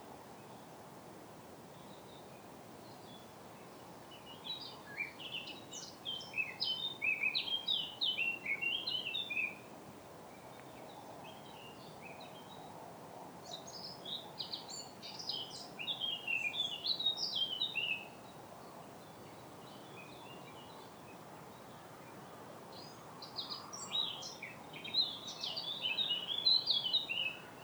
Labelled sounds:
Eurasian Blackcap (Sylvia atricapilla)
- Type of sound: song